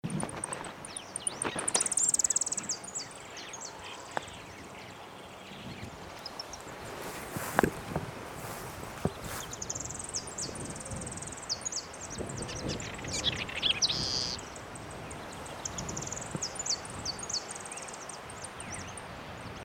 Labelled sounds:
Saffron Finch (Sicalis flaveola)
- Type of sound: song
- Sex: male
- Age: adult
- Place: Barra do Quaraí, Rio Grande do Sul, Brazil
- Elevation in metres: 50
- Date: 2019-11-25 07:00